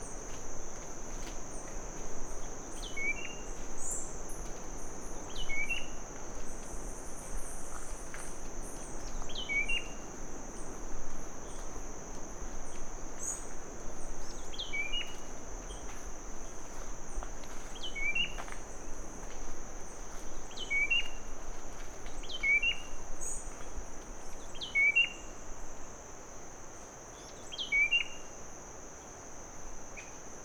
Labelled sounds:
Grey-breasted Wood Wren (Henicorhina leucophrys)
- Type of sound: song
- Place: Mindo, Pichincha, Ecuador
- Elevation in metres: 1200
- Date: 2011-04-23 09:20
- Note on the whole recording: begins with fragmented song, increases in volume later and ends with flourish